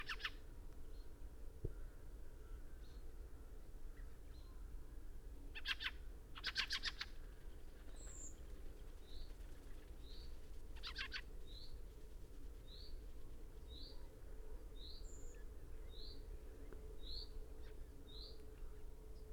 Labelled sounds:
Fieldfare (Turdus pilaris)
- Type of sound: call, flight call
- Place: Ryedale District (near Helperthorpe), North Yorkshire, England, United Kingdom
- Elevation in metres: 80
- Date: 2018-03-28 05:29